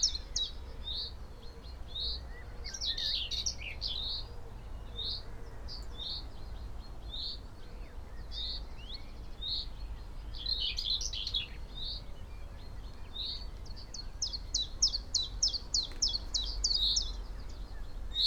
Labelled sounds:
Common Chiffchaff (Phylloscopus collybita)